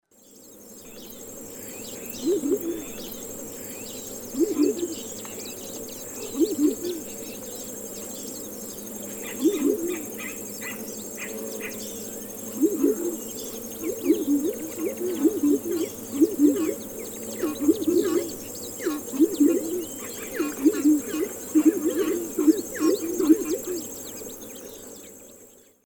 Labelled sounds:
Horned Screamer (Anhima cornuta)
- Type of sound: call
- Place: Guayas: Laguna El Canclón, Ecuador
- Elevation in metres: 10